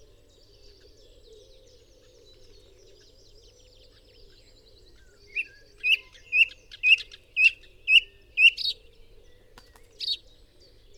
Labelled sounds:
Song Thrush (Turdus philomelos)
- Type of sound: song